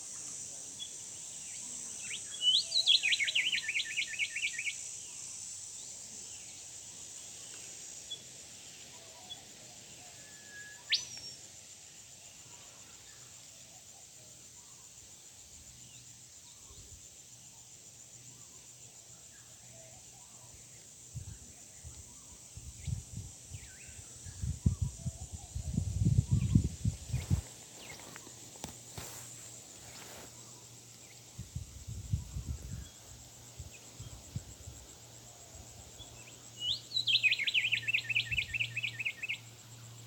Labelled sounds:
Rufous Whistler (Pachycephala rufiventris)
- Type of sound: song
- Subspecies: falcata
- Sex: male
- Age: adult
- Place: Fogg Dam, Litchfield Municipality, Northern Territory, Australia
- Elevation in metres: 10
- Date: 2021-09-04 10:28